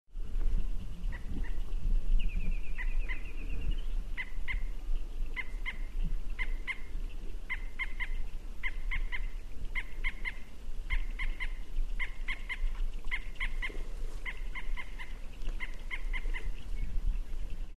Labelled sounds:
Blackish Tapaculo (Scytalopus latrans)
- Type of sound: song
- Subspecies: subcinereus
- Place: Bosque protector Pagaibamba, Chotas, Cajamarca, Peru
- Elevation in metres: 3000
- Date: 2008-08-16 18:20